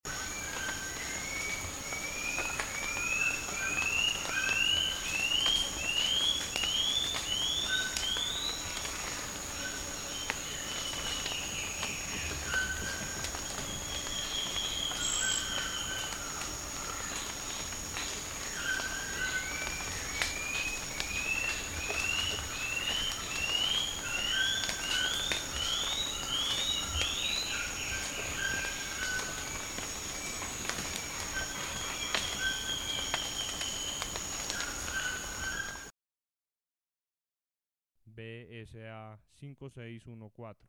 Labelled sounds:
Common Scale-backed Antbird (Willisornis poecilinotus)